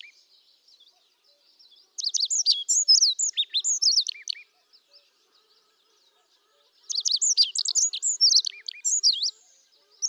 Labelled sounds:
Olive-backed Pipit (Anthus hodgsoni)